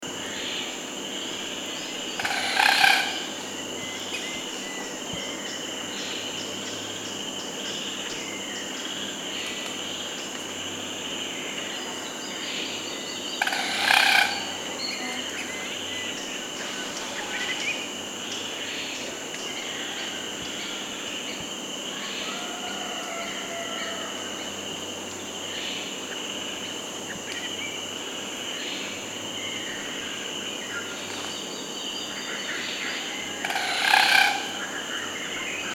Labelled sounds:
African Broadbill (Smithornis capensis)
- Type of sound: song
- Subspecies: conjunctus
- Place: Lujeri Tea Estate, Mt Mulanje, Mulanje, Southern Region, Malawi
- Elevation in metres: 700
- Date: 2015-12-11 06:49